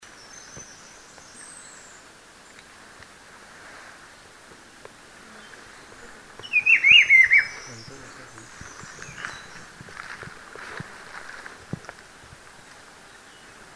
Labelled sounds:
Black-billed Peppershrike (Cyclarhis nigrirostris)
- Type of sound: song
- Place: Gachantivá, Boyacá, Colombia
- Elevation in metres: 2600
- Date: 2017-09-05 08:14